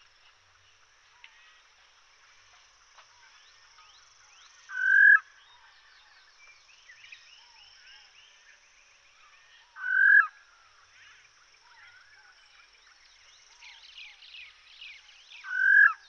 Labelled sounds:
Lesser Ground Cuckoo (Morococcyx erythropygus)
- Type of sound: song